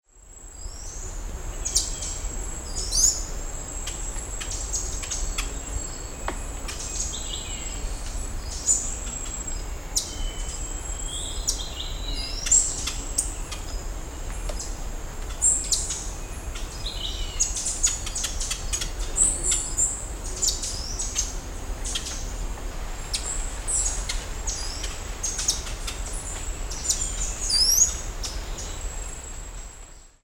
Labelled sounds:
Grey-and-gold Tanager (Poecilostreptus palmeri)
- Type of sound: call, foraging calls
- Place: Esmeraldas: Charco Vicente, Río San Miguel, Cotacachi-Cayapas Ecological Reserve, Ecuador
- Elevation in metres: 300